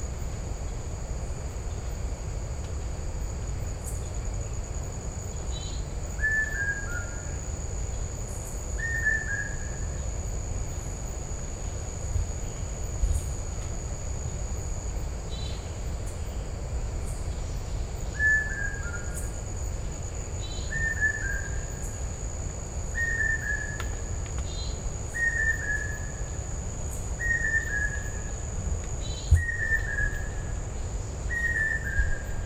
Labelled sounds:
White-crowned Cuckoo (Cacomantis leucolophus)
- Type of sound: song